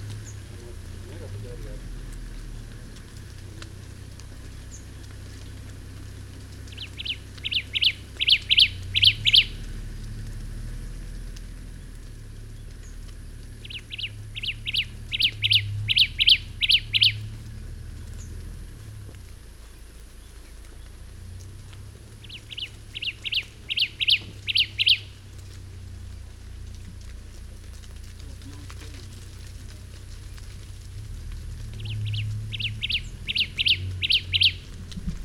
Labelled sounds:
Evergreen Forest Warbler (Bradypterus lopezi)
- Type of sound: song